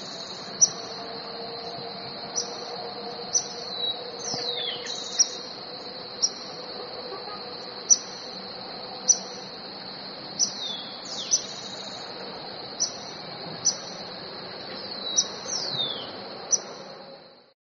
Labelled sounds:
Black Phoebe (Sayornis nigricans)
- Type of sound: song